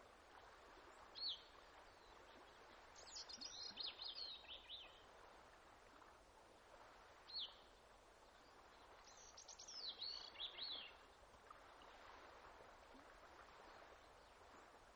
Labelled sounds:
Grey-cheeked Thrush (Catharus minimus)
- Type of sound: song